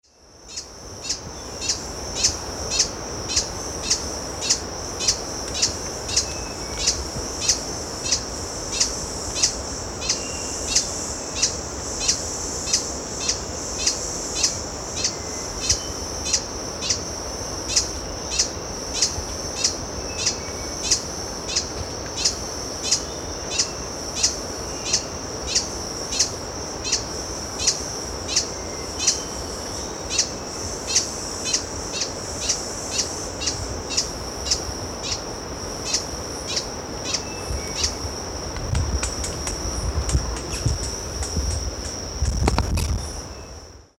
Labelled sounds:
Green Hermit (Phaethornis guy)
- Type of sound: song
- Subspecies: apicalis
- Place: Morona-Santiago: w-slope Cord. de Cutucú, Ecuador
- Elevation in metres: 1325
- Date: 2002-08-25 8:10